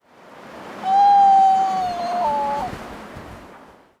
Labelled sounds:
Zino's Petrel (Pterodroma madeira)
- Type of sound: call
- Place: Pico do Arieiro, Madeira, Portugal
- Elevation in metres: 1700
- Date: 2016-05-03 23:10